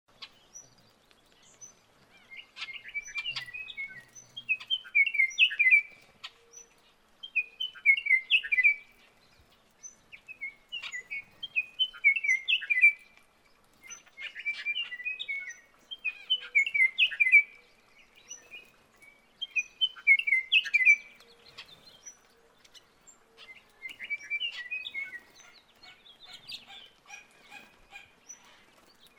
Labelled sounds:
Scott's Oriole (Icterus parisorum)
- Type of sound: call, song
- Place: Portal, Arizona, United States
- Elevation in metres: 1400
- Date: 2009-04-29 12:52